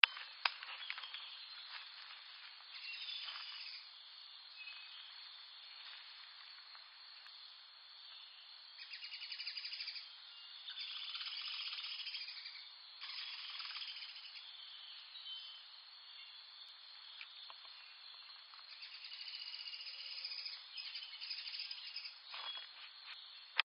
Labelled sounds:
Yellow-headed Manakin (Chloropipo flavicapilla)
- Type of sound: call, lek de cortejo
- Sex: male
- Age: adult
- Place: Apía, Risaralda-DMI Cuchilla del San Juan, Colombia
- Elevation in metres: 2000
- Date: 2022-12-01 08:30